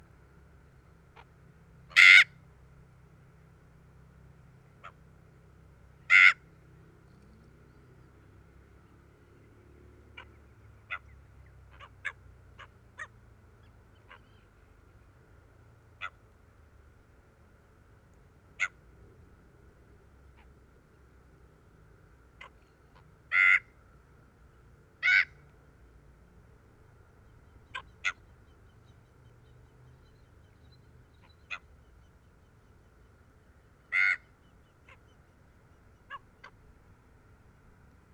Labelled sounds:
Slender-billed Gull (Chroicocephalus genei)
- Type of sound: call
- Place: Hyères, Var, Provence-Alpes-Côte d'Azur, France
- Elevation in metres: 0
- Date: 2018-05-01 11:30